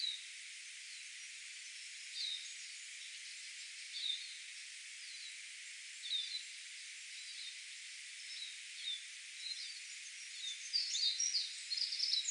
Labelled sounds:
Eurasian Wren (Troglodytes troglodytes)
- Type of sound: song